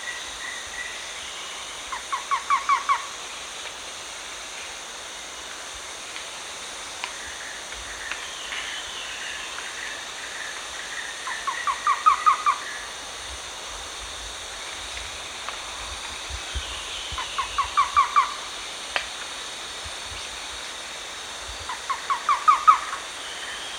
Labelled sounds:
Orange-breasted Trogon (Harpactes oreskios)